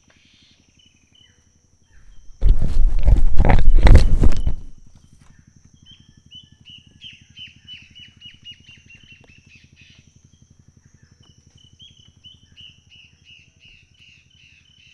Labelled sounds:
Yellow-browed Antbird (Hypocnemis hypoxantha)
- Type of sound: chur calls and song (duets)